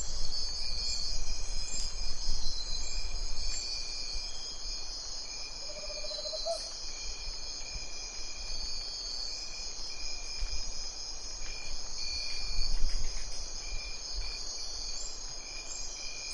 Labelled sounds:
Tropical Screech Owl (Megascops choliba)
- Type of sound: song